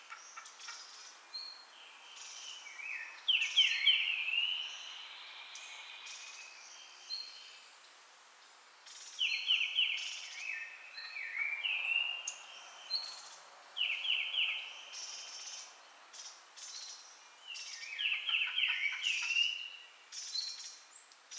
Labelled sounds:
Green Shrike-Vireo (Vireolanius pulchellus)
- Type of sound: song